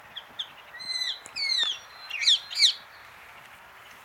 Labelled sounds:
Rose-ringed Parakeet (Psittacula krameri)
- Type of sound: call
- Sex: male
- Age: adult
- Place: Villeneuve-d'Ascq, Nord, Hauts-de-France, France
- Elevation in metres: 20
- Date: 2021-02-14 10:00